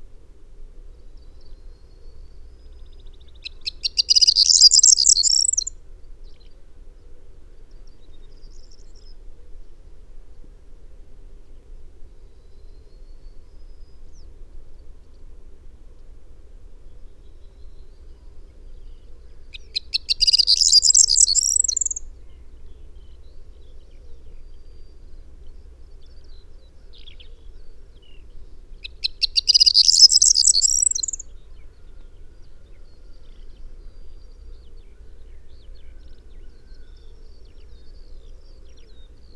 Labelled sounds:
Corn Bunting (Emberiza calandra)
- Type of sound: song